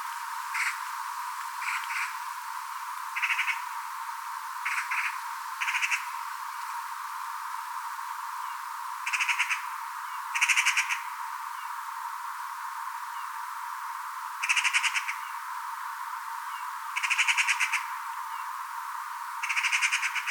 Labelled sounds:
Eurasian Magpie (Pica pica)